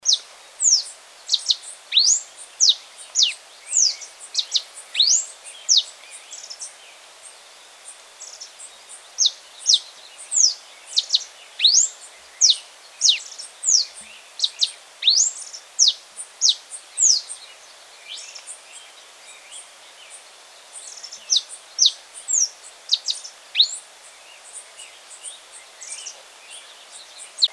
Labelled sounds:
Ringed Warbling Finch (Microspingus torquatus)
- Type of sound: flight call, song
- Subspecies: torquatus
- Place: Cotacajes, Ayopaya, Cochabamba Department, Bolivia
- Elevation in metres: 2200
- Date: 2000-02-23 06:30